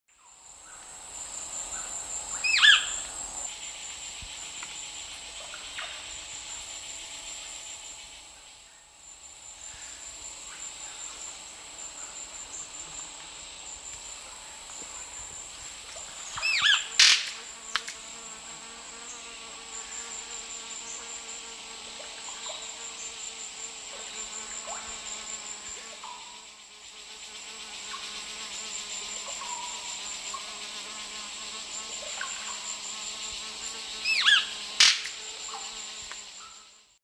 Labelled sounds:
White-bearded Manakin (Manacus manacus)
- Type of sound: song
- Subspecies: interior
- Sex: male
- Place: Loreto: between Iquitos and mouth of Río Napo, Peru
- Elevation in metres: 100